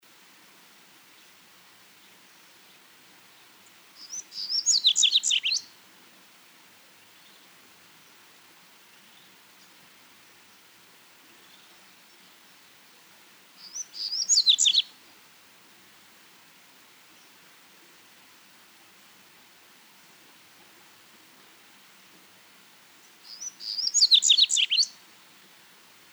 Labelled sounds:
Yellow-bellied Seedeater (Sporophila nigricollis)
- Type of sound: song
- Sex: male
- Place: Palmeiras, Chapada Diamantina, Bahia., Brazil
- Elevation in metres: 750
- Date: 1999-05-04 06:30
- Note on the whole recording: dry gallery forest on road to Lavrinhas